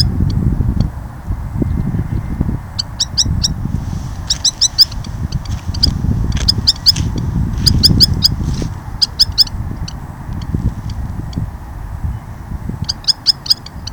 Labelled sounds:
Spur-winged Lapwing (Vanellus spinosus)